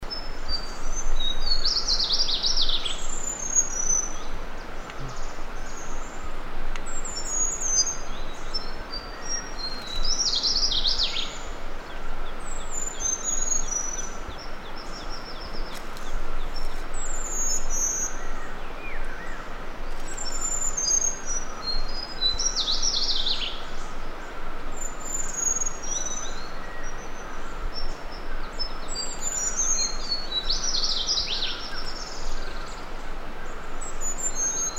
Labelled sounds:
Small Niltava (Niltava macgrigoriae)
- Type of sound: song
- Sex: male
- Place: Eaglenest Wildlife Sanctuary, Arunachal Pradesh, India
- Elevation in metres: 1800
- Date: 2011-04-19 09:45